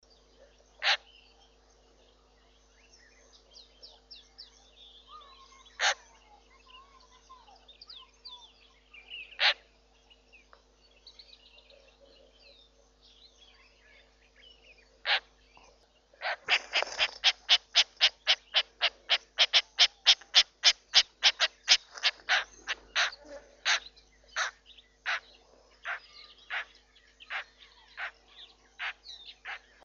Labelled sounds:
Lilac-breasted Roller (Coracias caudatus)
- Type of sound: call
- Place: South Luangwa National Park Home, Zambia
- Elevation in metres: 510
- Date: 2004-09-01 08:00